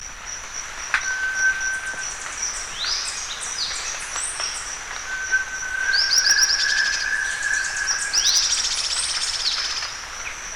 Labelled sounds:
Variegated Tinamou (Crypturellus variegatus)
- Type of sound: song
- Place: km 88 area, Bolivar, Venezuela
- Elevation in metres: 100
- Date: 2002-07-25 06:30
- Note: ID certainty 100%. (Archiv. tape 152 side B track 1 seq. A)